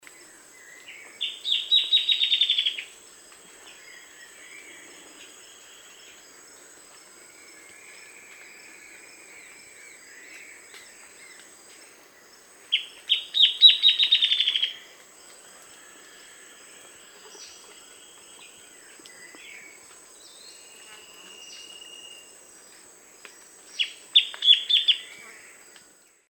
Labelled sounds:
Striated Antbird (Drymophila devillei)
- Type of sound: song
- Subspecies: subochracea
- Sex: male
- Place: Cristalino Jungle Lodge, MT, Brazil
- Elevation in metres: 250
- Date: 2003-12-01 08:44